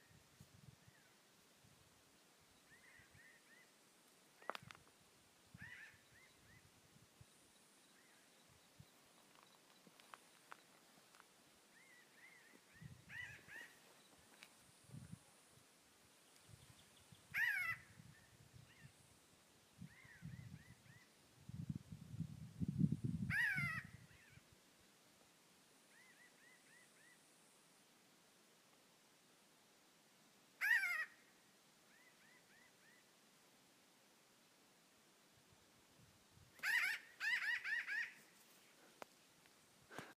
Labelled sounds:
Pinyon Jay (Gymnorhinus cyanocephalus)
- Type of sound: call